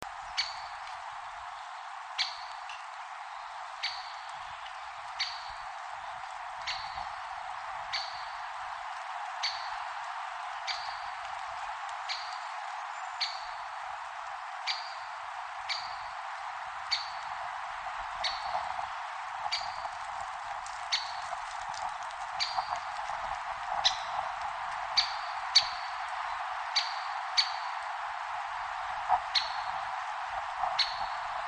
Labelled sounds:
Great Spotted Woodpecker (Dendrocopos major)
- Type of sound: alarm call
- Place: Ruotila, Kouvola, Kymenlaakso, Finland
- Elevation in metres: 40
- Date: 2015-05-02 18:04